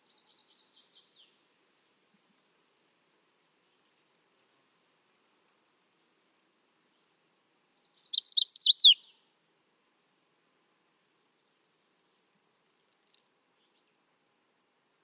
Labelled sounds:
Magnolia Warbler (Setophaga magnolia)
- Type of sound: song